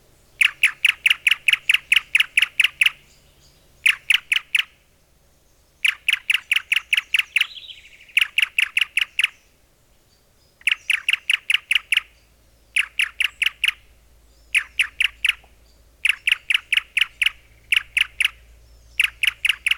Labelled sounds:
Blue-backed Manakin (Chiroxiphia pareola)